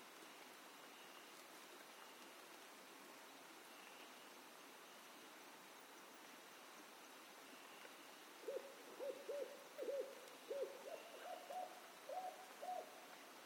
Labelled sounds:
Fulvous Owl (Strix fulvescens)